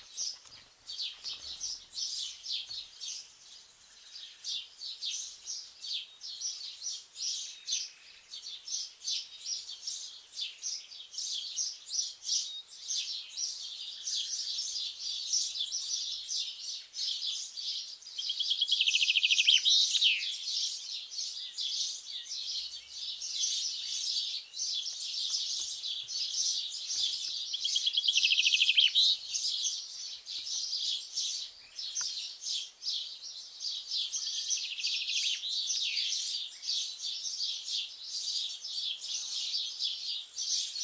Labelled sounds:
House Sparrow (Passer domesticus)